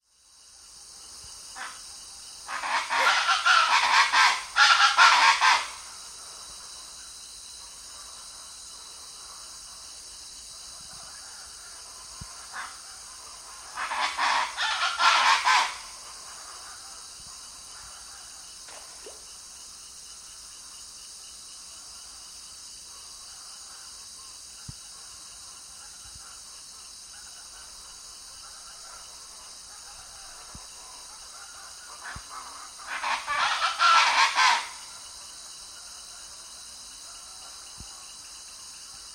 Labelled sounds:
Chaco Chachalaca (Ortalis canicollis)
- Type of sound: call, song
- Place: Fazenda Santa Tereza, Rio Pixaim, Mato Grosso, Brazil
- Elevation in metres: 110
- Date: 2012-03-28 06:30